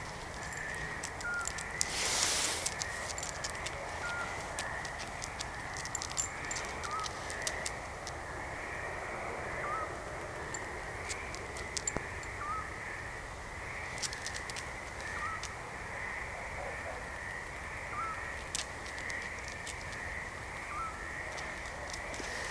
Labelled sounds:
Eurasian Scops Owl (Otus scops)
- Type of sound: song